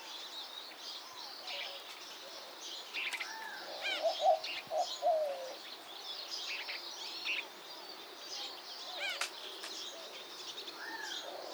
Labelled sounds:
Scott's Oriole (Icterus parisorum)
- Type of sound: song